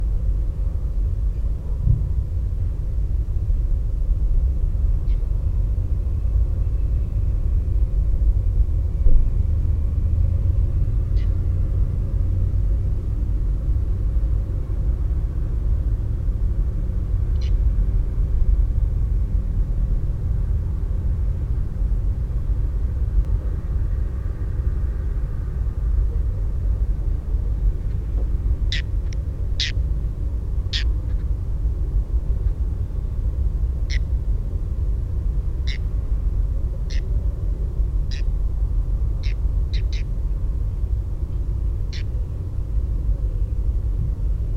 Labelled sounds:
Whiskered Tern (Chlidonias hybrida)
- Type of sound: nocturnal flight call
- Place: Devesa de L'Albufera, Valencia, Spain
- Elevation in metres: 0
- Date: 2022-06-02 23:00